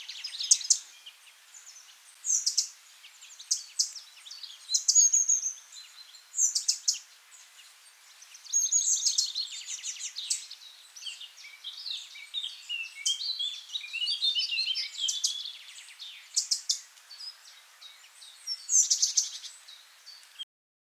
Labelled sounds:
Spotted Flycatcher (Muscicapa striata)
- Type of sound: alarm call